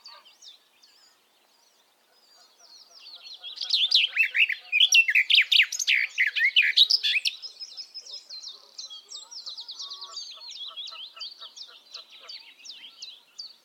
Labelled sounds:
Garden Warbler (Sylvia borin)